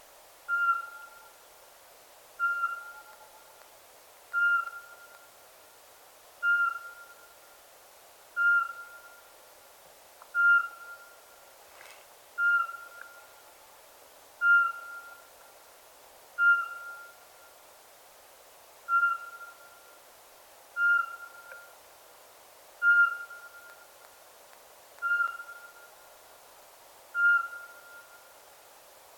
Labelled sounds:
Eurasian Pygmy Owl (Glaucidium passerinum)
- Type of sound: song
- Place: Stolowe Mts. NP, Gmina Radków (near Kudowa-Zdrój), kłodzki, Województwo dolnośląskie, Poland
- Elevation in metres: 900
- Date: 2019-04-19 20:15